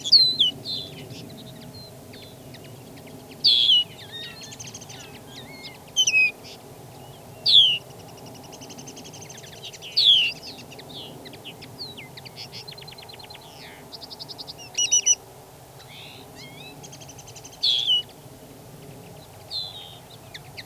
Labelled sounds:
Common Linnet (Linaria cannabina)
- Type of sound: song